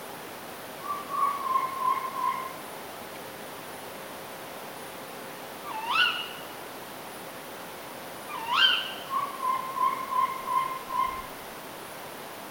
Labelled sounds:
Tawny Owl (Strix aluco)
- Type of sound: call
- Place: Rödigen (near Lehesten), Thüringen, Germany
- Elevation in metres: 320
- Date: 2019-08-14 00:00